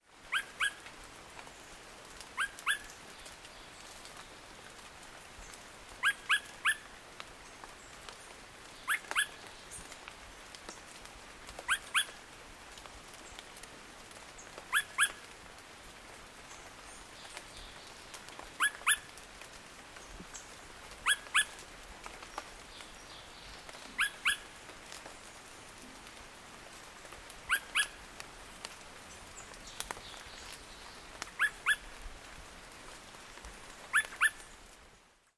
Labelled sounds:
Blackish Tapaculo (Scytalopus latrans)
- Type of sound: call
- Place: Cosanga, Provincia de Napo, Ecuador
- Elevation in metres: 2100
- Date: 2016-07-13 16:30
- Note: Calling in response to playback on overgrown bank by track near lodge entrance